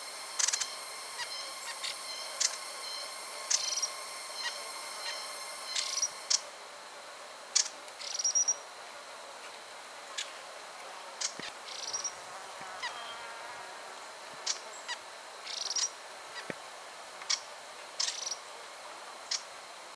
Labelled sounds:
Mountain Tailorbird (Phyllergates cucullatus)
- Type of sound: call